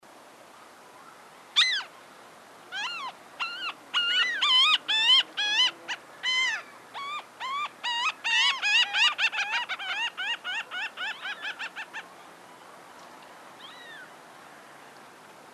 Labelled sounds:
Franklin's Gull (Leucophaeus pipixcan)
- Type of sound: call
- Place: Puerto Montt city, Llanquihue, Los Lagos, Chile
- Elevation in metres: 2
- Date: 2020-02-24 20:30